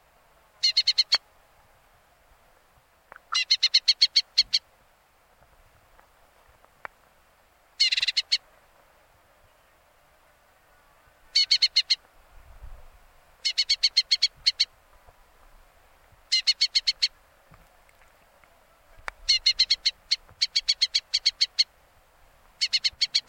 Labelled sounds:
Asian Desert Warbler (Curruca nana)